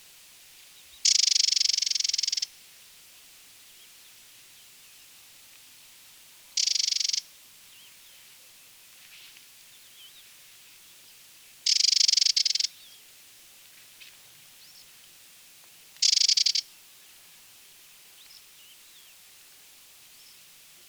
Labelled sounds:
Spectacled Warbler (Curruca conspicillata)
- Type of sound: call